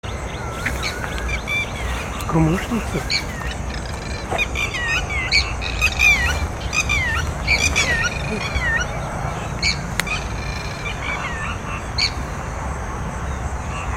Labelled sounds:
Red-wattled Lapwing (Vanellus indicus)
- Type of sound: song
- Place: Tambon Nong Kae, Amphoe Hua Hin, Chang Wat Prachuap Khiri Khan, Thailand
- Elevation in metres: 40
- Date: 2016-01-30 08:30